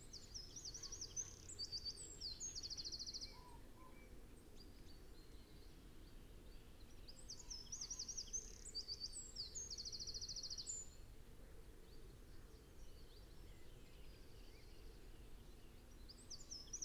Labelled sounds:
Common Chiffchaff (Phylloscopus collybita)
- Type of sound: call